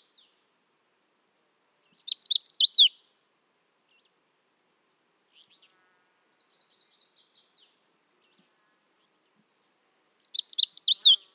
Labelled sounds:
Magnolia Warbler (Setophaga magnolia)
- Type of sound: song